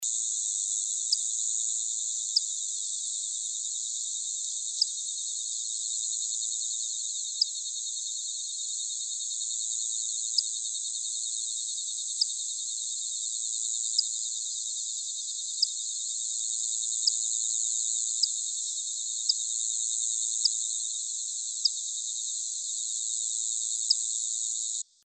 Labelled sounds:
Scissor-tailed Nightjar (Hydropsalis torquata)
- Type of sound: song
- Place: Est. Malabrigo, Gualeguaychú, Entre Ríos, Argentina
- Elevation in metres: 30
- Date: 2015-01-03 22:00